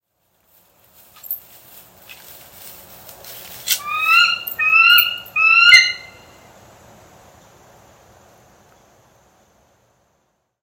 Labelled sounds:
Bald Eagle (Haliaeetus leucocephalus)
- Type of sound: call
- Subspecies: leucocephalus
- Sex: female, male
- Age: adult
- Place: Skidaway Island, Chatham County, GA USA, United States
- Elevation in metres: 0
- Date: 2022-12-08 16:30
- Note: Two adult birds perched near the nest. One or the other vocalizing. The sound, unusual to hear, and unlike flight call, even surprised the dog. Spontaneous occurrence. Hear again more distantly the next evening